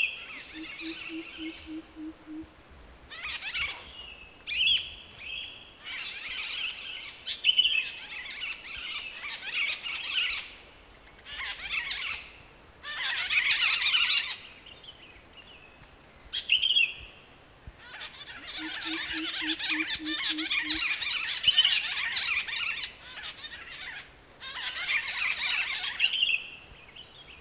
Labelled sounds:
Large Cuckooshrike (Coracina macei)
- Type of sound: flight call